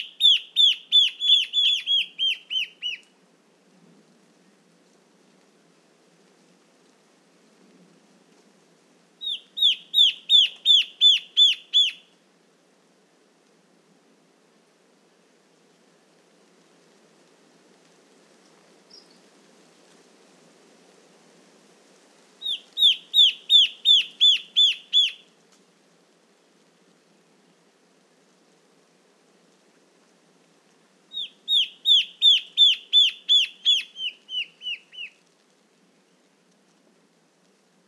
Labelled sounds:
Slender Antbird (Rhopornis ardesiacus)
- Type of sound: song